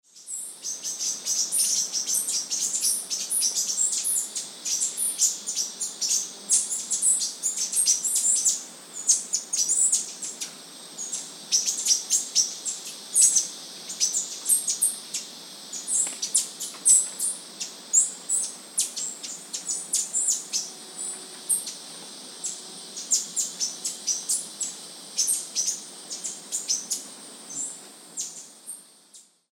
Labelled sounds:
Tawny-crested Tanager (Tachyphonus delatrii)
- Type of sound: call
- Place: Esmeraldas: Awacachi Biological Corridor, Río Bogotá area, Ecuador
- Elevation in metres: 100
- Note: Moore et al. 2013: Bird Sounds of Ecuador DVD Large flock